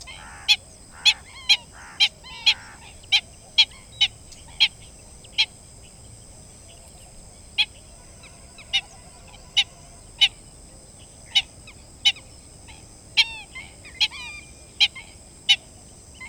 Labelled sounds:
Black-winged Stilt (Himantopus himantopus)
- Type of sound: alarm call